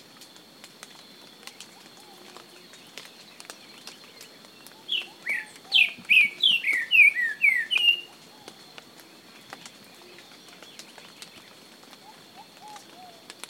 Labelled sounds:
Streaked Saltator (Saltator striatipectus)
- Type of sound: song